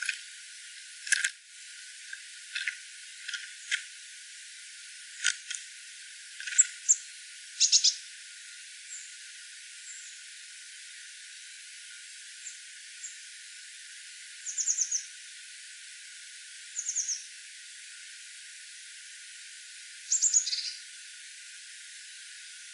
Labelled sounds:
Eurasian Blue Tit (Cyanistes caeruleus)
- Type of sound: call